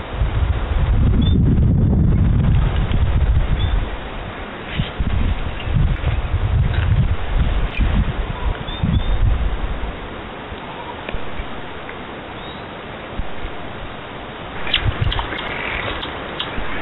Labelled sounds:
Buffy Hummingbird (Leucippus fallax)
- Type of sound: song